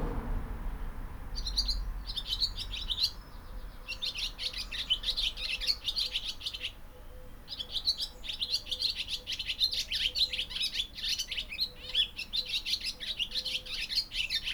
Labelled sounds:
Barn Swallow (Hirundo rustica)
- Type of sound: song